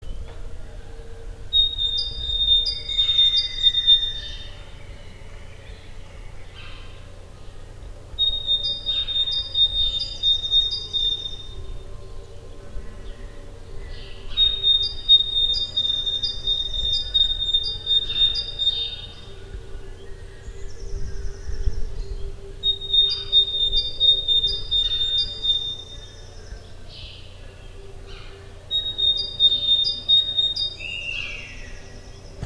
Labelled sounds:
Great Tit (Parus major)
- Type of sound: song
- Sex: male
- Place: Sierra de Segura (near Santiago de la Espada), Jaén, Andalucía, Spain
- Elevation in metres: 1300
- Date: 2020-04-01 10:00